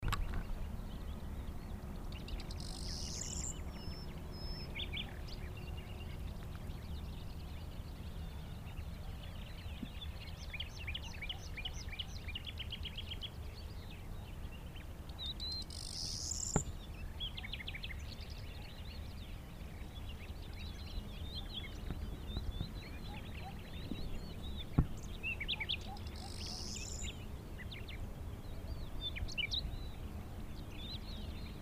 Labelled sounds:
Corn Bunting (Emberiza calandra)
- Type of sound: song
- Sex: male
- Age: adult
- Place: Sariñena laguna, Huesca, Aragón, Spain
- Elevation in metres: 280
- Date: 2021-05-21 08:30
- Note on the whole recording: Steppe with Tamarix gallica (singing place)